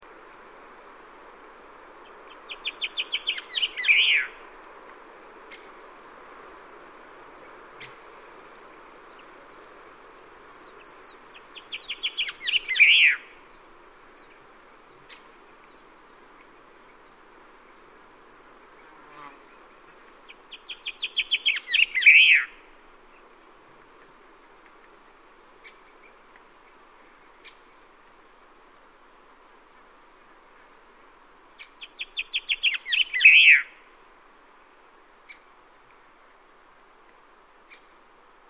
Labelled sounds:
Tenerife Blue Chaffinch (Fringilla teydea)
- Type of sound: song
- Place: Orotava Valley (near La Orotava), Santa Cruz de Tenerife, Canarias, Spain
- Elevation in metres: 2300
- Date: 1991-05-21 12:00